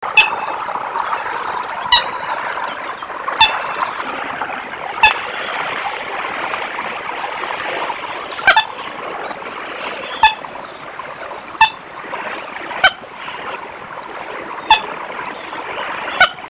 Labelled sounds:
Common Gallinule (Gallinula galeata)
- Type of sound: call
- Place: Huacarpay lake and wetlands - Cusco, Peru
- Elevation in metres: 3080
- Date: 2007-07-29 07:00